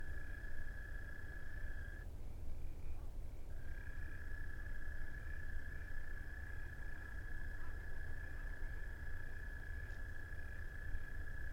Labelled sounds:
European mole cricket (Gryllotalpa gryllotalpa)
- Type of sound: calling song
- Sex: male
- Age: adult
- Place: Arrondissement de Saint-Nazaire (near Saint-Malo-de-Guersac), Loire-Atlantique, Pays de la Loire, France
- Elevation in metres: 0
- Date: 2023-04-16 21:11